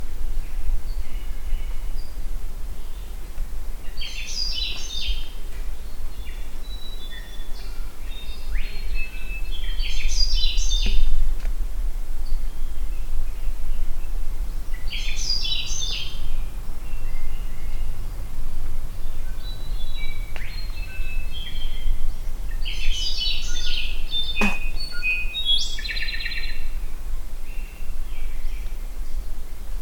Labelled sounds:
Orange-billed Nightingale-Thrush (Catharus aurantiirostris)
- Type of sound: song
- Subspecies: melpomene
- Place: La Esperanza, Santiago Comaltepec, Oaxaca, Mexico
- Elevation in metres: 1900
- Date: 2007-05-30 14:00